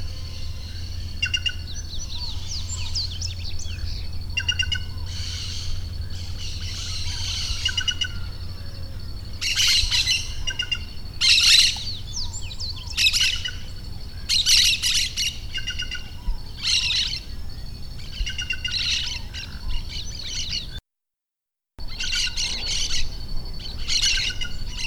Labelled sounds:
White-naped Jay (Cyanocorax cyanopogon)
- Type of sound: call